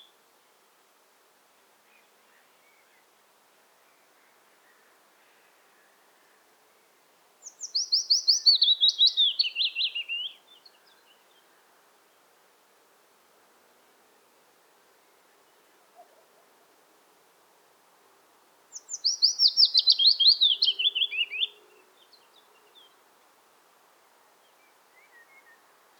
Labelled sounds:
Willow Warbler (Phylloscopus trochilus)
- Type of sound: song